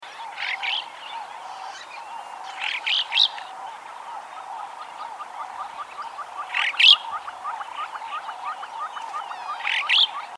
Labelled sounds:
Shelley's Starling (Lamprotornis shelleyi)
- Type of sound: call
- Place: Melka Ghuba, Oromia, Ethiopia
- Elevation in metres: 750
- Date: 2015-12-20